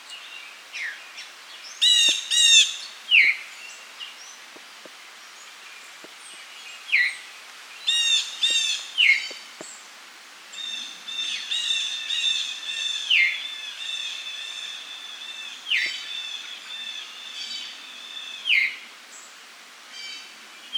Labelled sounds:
Veery (Catharus fuscescens)